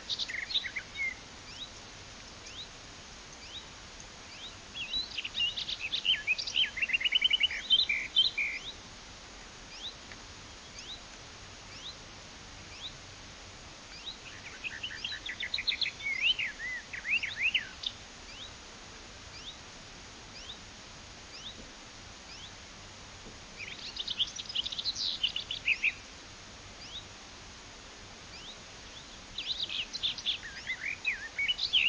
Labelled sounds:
Garden Warbler (Sylvia borin)
- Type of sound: song